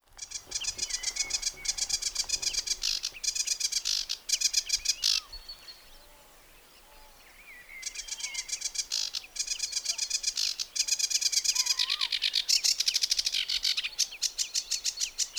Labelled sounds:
Sedge Warbler (Acrocephalus schoenobaenus)
- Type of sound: song
- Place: Sääre, Saaremaa Parish, Saare maakond, Estonia
- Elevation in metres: 0
- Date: 2020-06-28 06:00